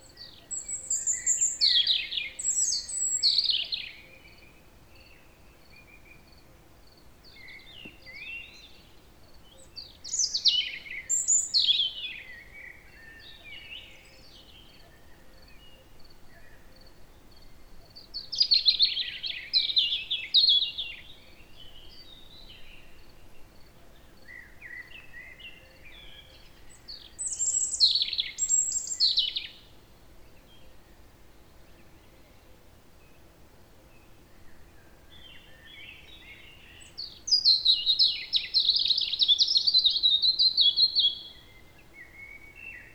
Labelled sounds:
European Robin (Erithacus rubecula)
- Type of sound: song